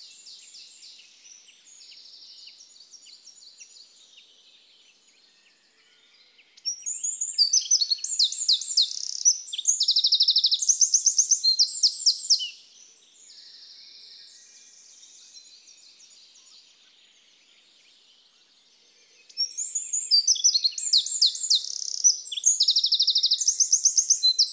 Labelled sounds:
Eurasian Wren (Troglodytes troglodytes)
- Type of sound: song